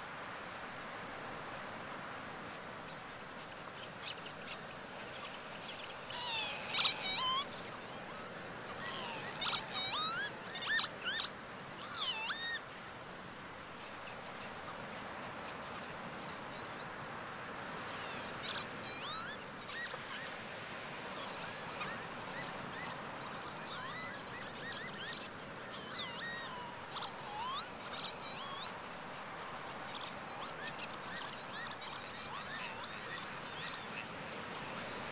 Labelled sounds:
Northern Lapwing (Vanellus vanellus)
- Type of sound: nocturnal flight call